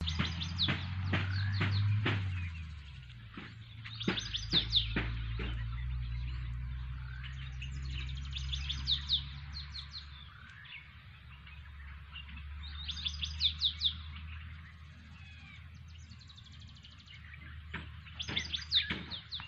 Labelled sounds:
African Pied Wagtail (Motacilla aguimp)
- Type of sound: song
- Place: Mandegee farm, oloitoktok, Kenya
- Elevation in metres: 1500
- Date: 2020-11-16 10:10